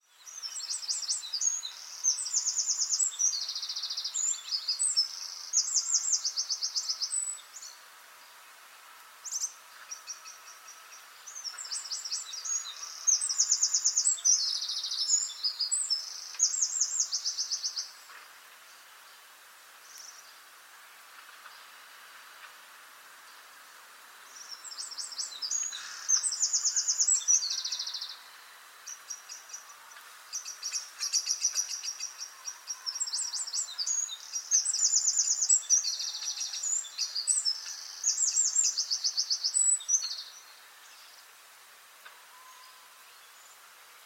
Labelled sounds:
Eurasian Wren (Troglodytes troglodytes)
- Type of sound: song
- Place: Colina do Sagrado Coração de Jesus, São Vicente, Braga, Portugal
- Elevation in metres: 240
- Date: 2023-05-08 08:54